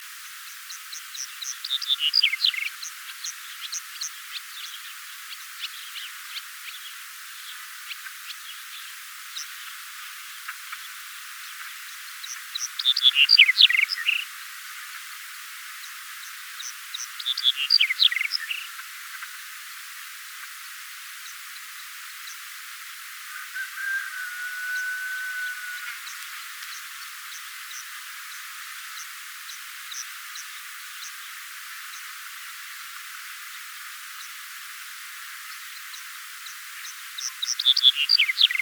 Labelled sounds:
Black-headed Bunting (Emberiza melanocephala)
- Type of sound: song
- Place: Ovacık, Kemer, Antalya Province, Turkey
- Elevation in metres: 1000
- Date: 2014-06-23 07:11
- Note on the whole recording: same recording as XC188057, but without the comparatively louder second strophe, enabling to hear the other strophes in good volume